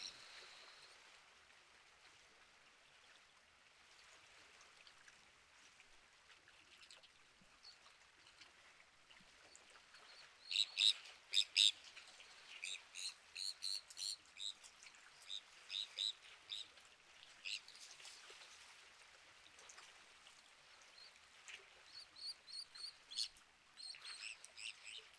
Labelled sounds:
Sandwich Tern (Thalasseus sandvicensis)
- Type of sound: call